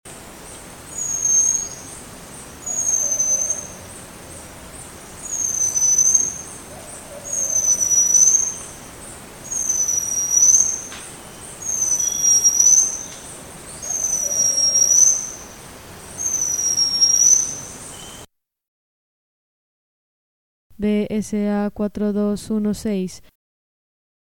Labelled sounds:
Andean Laniisoma (Laniisoma buckleyi)
- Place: Territorio Kofán, Cuenca alta de los ríos Rumiyaco y Ranchería-Maloca Taita Querubín, Colombia
- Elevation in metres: 800
- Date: 1998-01-09